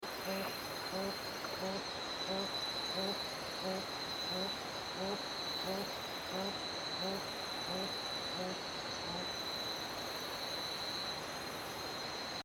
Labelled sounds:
Japanese Scops Owl (Otus semitorques)
- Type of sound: song
- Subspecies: pryeri
- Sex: male
- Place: Kunigami, Kunigami-gun, Okinawa, Japan
- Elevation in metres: 10
- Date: 2019-06-03 22:00
- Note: In Japanese,"Mokugyo" call